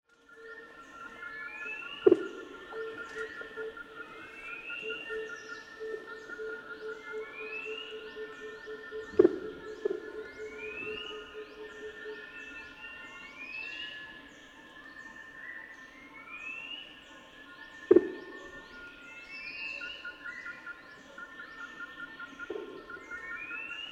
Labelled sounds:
Green-breasted Pitta (Pitta reichenowi)
- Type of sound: display
- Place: Kibale National Park, Western Region, Uganda
- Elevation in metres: 1300
- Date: 2018-07-25 06:48